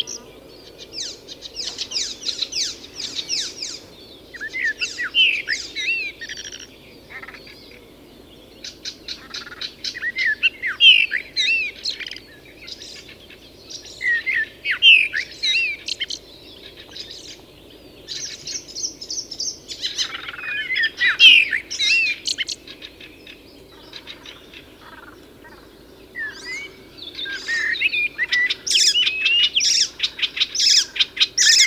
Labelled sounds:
Common Blackbird (Turdus merula)